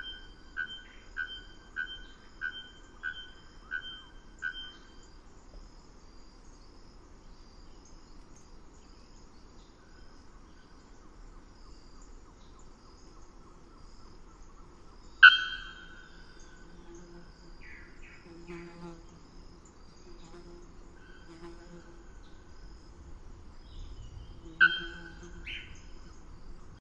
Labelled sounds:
Bare-throated Bellbird (Procnias nudicollis)
- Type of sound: song